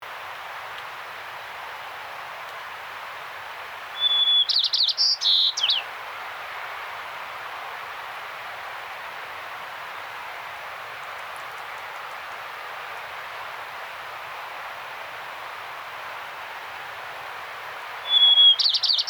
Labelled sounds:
White-crowned Sparrow (Zonotrichia leucophrys)
- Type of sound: song
- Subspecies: oriantha
- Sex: male
- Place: Spring Creek, Elko County, Nevada, United States
- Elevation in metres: 2700
- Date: 2017-07-19 17:30
- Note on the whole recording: About 10ft away in tall shrubs near edge of a parking lot surrounded by montane shrubland and Whitebark pine forest